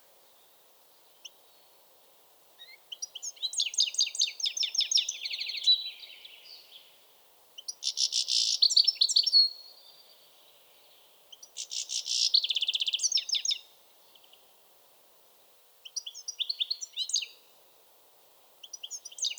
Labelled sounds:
European Goldfinch (Carduelis carduelis)
- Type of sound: song